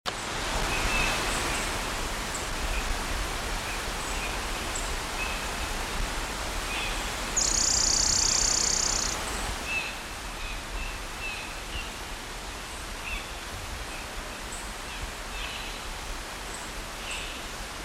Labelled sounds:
White-sided Flowerpiercer (Diglossa albilatera)
- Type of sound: song
- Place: Área La Ceja/Toche, Colombia
- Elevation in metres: 2800
- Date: 1998-06-19